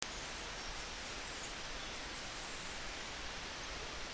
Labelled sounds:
Ashy-headed Tyrannulet (Phyllomyias cinereiceps)
- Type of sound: song
- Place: La Aurora, Galan, Yariguies, Santander, Colombia
- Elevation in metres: 2700